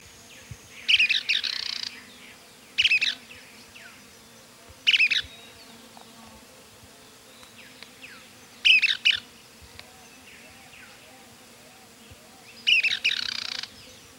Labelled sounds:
Lesser Wagtail-Tyrant (Stigmatura napensis)
- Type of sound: song
- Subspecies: bahiae
- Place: Canudos, Bahia, Brazil
- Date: 2004-01-26 06:00
- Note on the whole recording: ID certainty 90%. (Archiv. tape 301 side B track 39 seq. A)